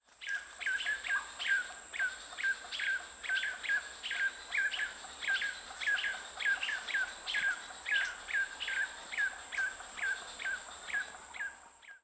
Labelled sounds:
Grey-headed Bristlebill (Bleda canicapillus)
- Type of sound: song
- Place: Pirang-Bonto Park, Gambia
- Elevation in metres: 20
- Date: 2023-11-19 14:30